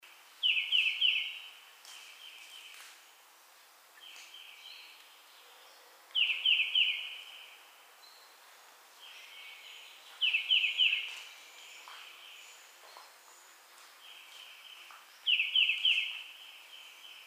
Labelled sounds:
Green Shrike-Vireo (Vireolanius pulchellus)
- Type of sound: song
- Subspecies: ramosi
- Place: Reserva de la Biosfera Selva el Ocote, Chiapas, Mexico
- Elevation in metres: 800
- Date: 2015-03-20 09:44
- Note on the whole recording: second recording of this individual